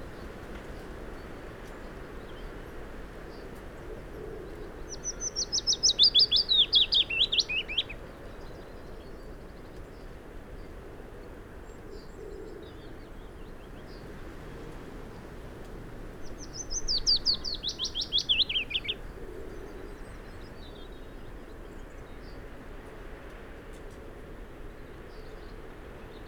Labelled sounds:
Willow Warbler (Phylloscopus trochilus)
- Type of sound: song